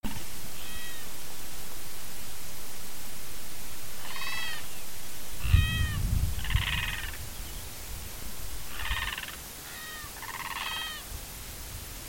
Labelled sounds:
Blue Crane (Grus paradisea)
- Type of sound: call
- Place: Aberdeen Plain, Western District, Eastern Cape, South Africa
- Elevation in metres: 480
- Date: 2015-09-26 11:30
- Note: A pair of Blue Cranes seen on a Karoo plain. One appeared to have a very strange cat like call